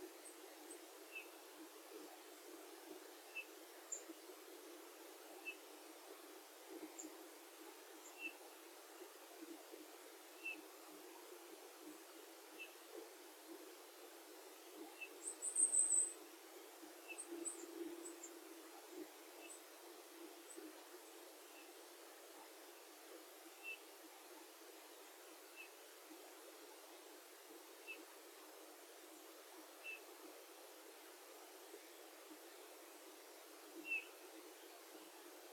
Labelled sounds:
Eurasian Bullfinch (Pyrrhula pyrrhula)
- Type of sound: call